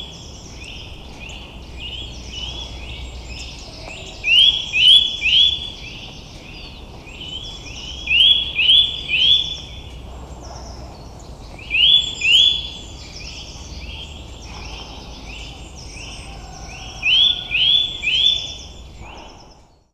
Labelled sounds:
Eurasian Nuthatch (Sitta europaea)
- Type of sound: song